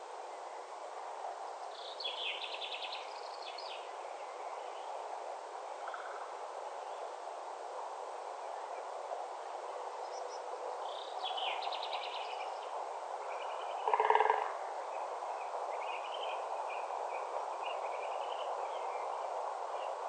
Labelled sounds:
Great Spotted Woodpecker (Dendrocopos major)